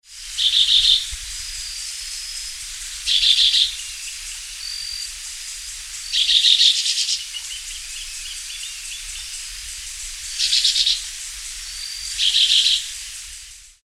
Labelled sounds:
Chestnut-bellied Euphonia (Euphonia pectoralis)
- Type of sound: call
- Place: Yacutinga Lodge, Misiones, Argentina
- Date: 2003-03-19